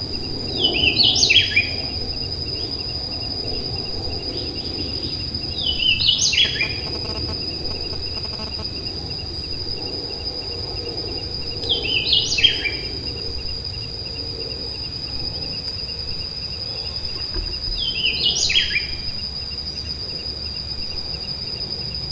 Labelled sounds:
Speckle-breasted Wren (Pheugopedius sclateri)
- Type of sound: song